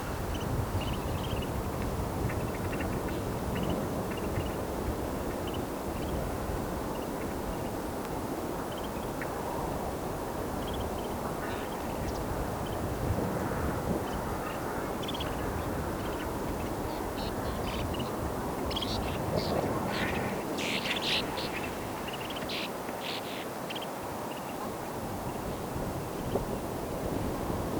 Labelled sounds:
Snow Bunting (Plectrophenax nivalis)
- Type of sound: call